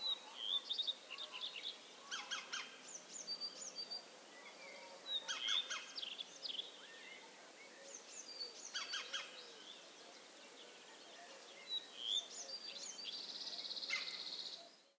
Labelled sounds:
European Green Woodpecker (Picus viridis)
- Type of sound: call